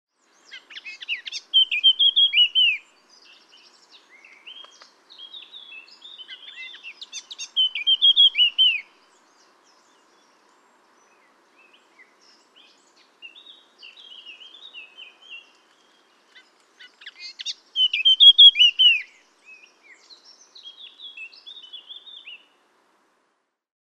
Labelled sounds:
Eurasian Blackcap (Sylvia atricapilla)
- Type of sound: song
- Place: Salir do Porto, Caldas da Rainha, Leiria, Portugal
- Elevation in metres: 80
- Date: 2018-05-08 06:15